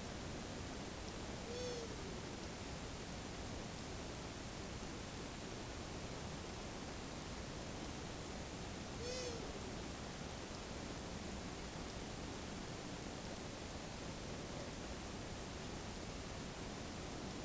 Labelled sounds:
Long-eared Owl (Asio otus)
- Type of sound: song